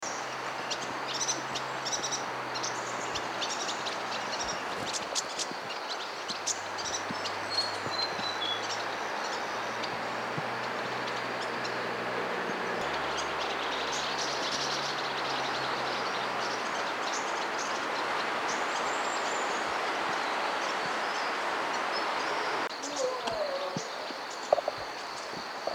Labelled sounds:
Chestnut-crested Yuhina (Staphida everetti)
- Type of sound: call
- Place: Mount Kinabalu National Park, Sabah (Malaysia), Malaysia
- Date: 2002-01-09
- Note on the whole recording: twittering calls